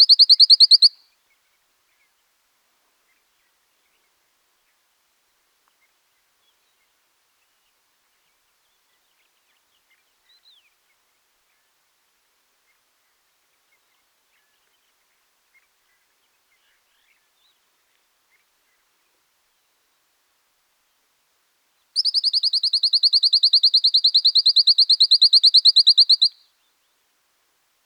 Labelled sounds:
Pleske's Ground Jay (Podoces pleskei)
- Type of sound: song